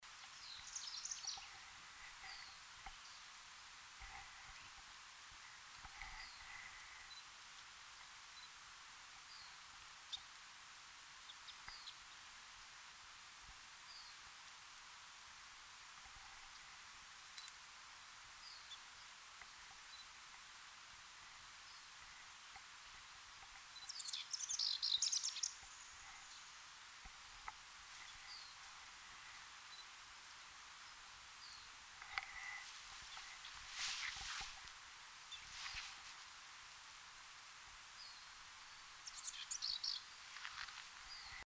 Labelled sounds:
House Wren (Troglodytes aedon)
- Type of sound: song
- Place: Devereaux Slough, Santa Barbara County, California, United States
- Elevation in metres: 0
- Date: 2016-08-23 10:30
- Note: I noted it as an House Wren, but not sure. I need confirmation. Editing: High-pass filter, cutoff frequency 1kHz, some amplification. Equipment: Olympus WS-822 digital recorder with Audio-technica ATR 6550 shotgun